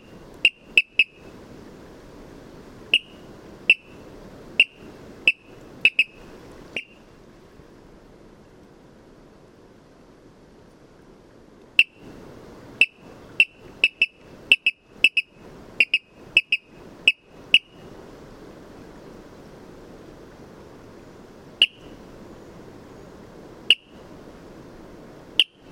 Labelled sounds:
Water Rail (Rallus aquaticus)
- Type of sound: call